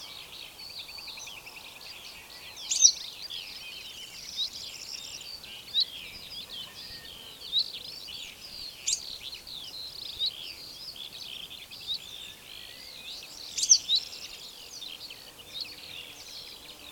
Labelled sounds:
Western Yellow Wagtail (Motacilla flava)
- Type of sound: call
- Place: Arrondissement de Châtellerault (near Martaizé), Vienne, Nouvelle-Aquitaine, France
- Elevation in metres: 50
- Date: 2021-06-21 11:00